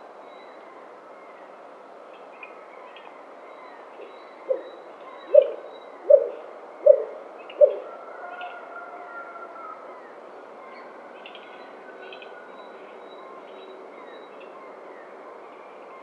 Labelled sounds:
Mottled Owl (Strix virgata)